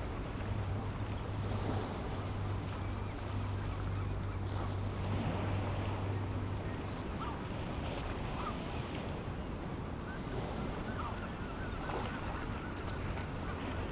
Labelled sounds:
European Herring Gull (Larus argentatus)